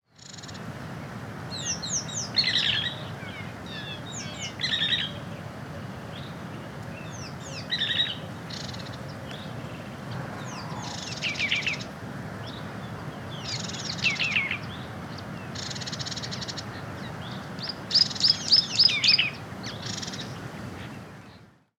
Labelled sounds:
Rattling Cisticola (Cisticola chiniana)
- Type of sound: song
- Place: Makhado Local Municipality (near Louis Trichardt), Vhembe District Municipality, Limpopo, South Africa
- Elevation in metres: 1100
- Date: 2023-09-02 09:30